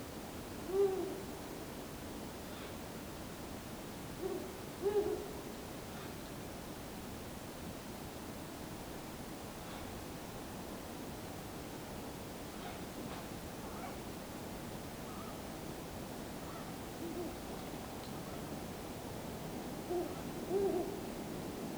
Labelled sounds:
Ural Owl (Strix uralensis)